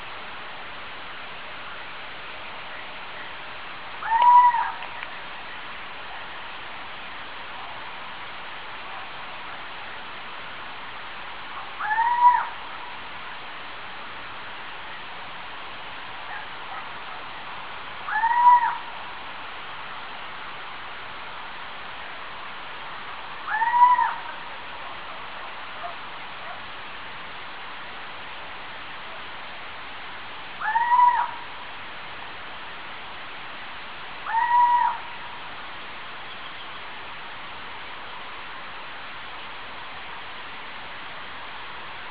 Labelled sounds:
Little Owl (Athene noctua)
- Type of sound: song